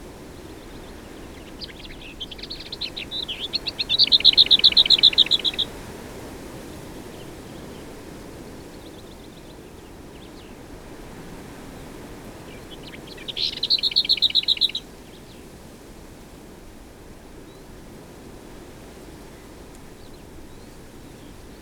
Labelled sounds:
Lesser Whitethroat (Curruca curruca)
- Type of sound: song
- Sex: male
- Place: Ryedale District (near Helperthorpe), North Yorkshire, England, United Kingdom
- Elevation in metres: 80
- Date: 2013-06-15 06:49
- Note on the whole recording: Lesser whitethroat soundscape ... not filtered ... parabolic ... very windy